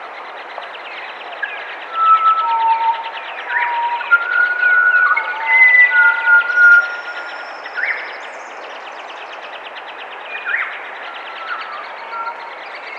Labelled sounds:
Pied Butcherbird (Cracticus nigrogularis)
- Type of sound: song